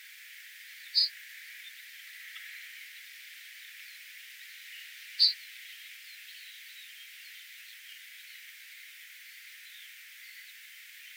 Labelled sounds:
Yellowhammer (Emberiza citrinella)
- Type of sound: call